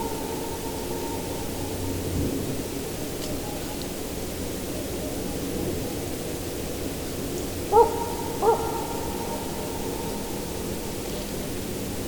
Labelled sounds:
Ural Owl (Strix uralensis)
- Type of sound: call